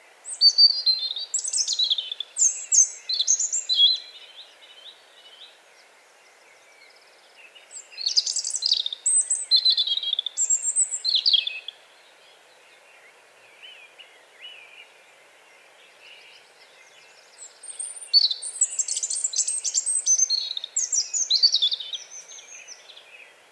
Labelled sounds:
European Robin (Erithacus rubecula)
- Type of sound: song
- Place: Miesbach (near Schliersee), Upper Bavaria, Bavaria, Germany
- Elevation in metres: 1000
- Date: 2024-03-31 07:00